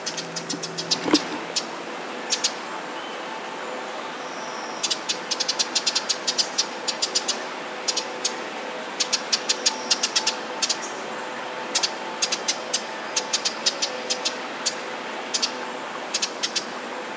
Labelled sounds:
Ruby-crowned Kinglet (Corthylio calendula)
- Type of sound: call
- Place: Walnut Creek Park, San Dimas, Los Angeles County, California, United States
- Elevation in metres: 180
- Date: 2020-02-24 08:19
- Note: Recorded while the bird was foraging in a coast live oak in a canyon along a creek. Equipment: Sony PCM-M10 and a Sennheiser ME67